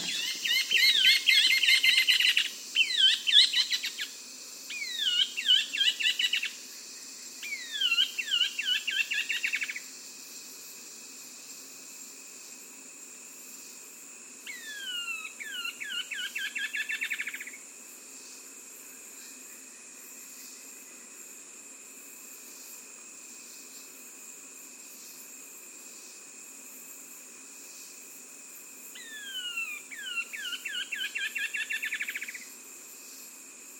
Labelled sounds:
Common Paradise Kingfisher (Tanysiptera galatea)
- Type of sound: call, song
- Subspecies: doris
- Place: Morotai Timur, Kabupaten Pulau Morotai, Maluku Utara, Indonesia
- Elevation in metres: 240
- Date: 2017-07-11 15:30